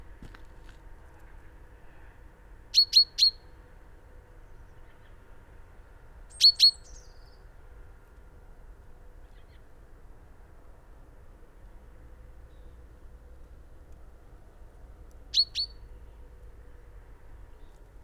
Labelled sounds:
Common Chaffinch (Fringilla coelebs)
- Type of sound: call
- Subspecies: coelebs
- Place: Ryedale District, (near Helperthorpe), North Yorkshire, England, United Kingdom
- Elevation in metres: 80
- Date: 2019-12-27 09:12